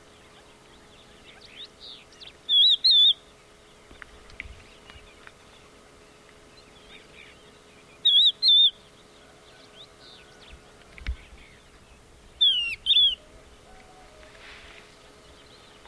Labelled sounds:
Maghreb Lark (Galerida macrorhyncha)
- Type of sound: song